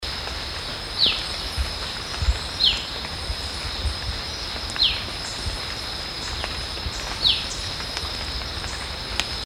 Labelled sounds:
Grey-throated White-eye (Zosterops rendovae)
- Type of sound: call, song, call or song
- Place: Baranaigasi Ridge, Makira, Solomon Islands
- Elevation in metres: 900
- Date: 2006-12-01 05:35